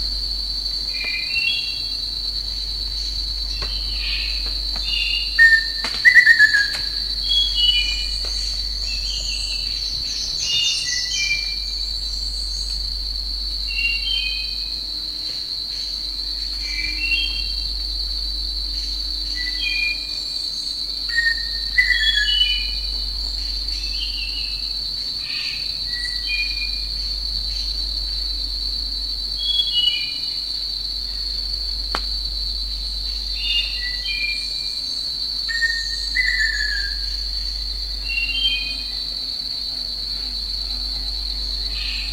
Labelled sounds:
Speckled Nightingale-Thrush (Catharus maculatus)